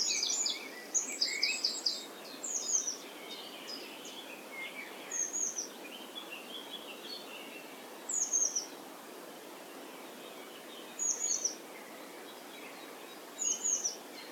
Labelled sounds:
Eurasian Blue Tit (Cyanistes caeruleus)